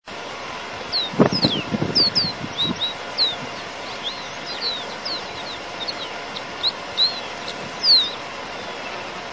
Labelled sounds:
Marsh Seedeater (Sporophila palustris)
- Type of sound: song
- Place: Estância Leões, Dom Pedrito, Rio Grande do Sul, Brazil
- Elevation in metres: 250
- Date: 2009-12-21 10:00
- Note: In wet grassy swale amidst grasslands